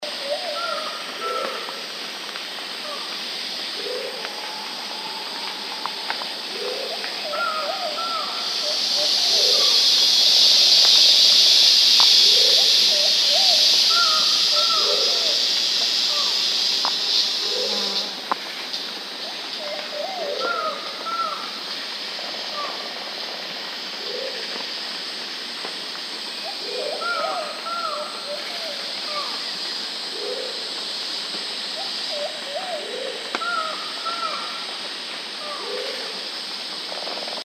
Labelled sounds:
Buckley's Forest Falcon (Micrastur buckleyi)
- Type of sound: song
- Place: Shiripuno Amazon Lodge, Huaorani reserve, border of Orellana and Pastaza, Ecuador
- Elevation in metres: 350
- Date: 2008-02-14 09:59